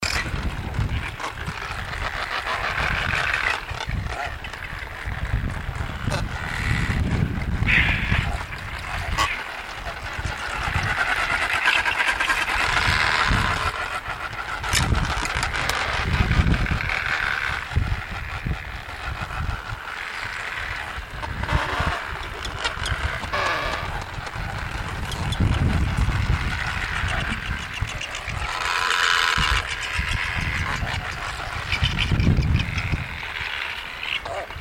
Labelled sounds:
Red-footed Booby (Sula sula)
- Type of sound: call
- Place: Kailua, Honolulu County, Hawaii, United States
- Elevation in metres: 50
- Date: 2014-12-20 18:00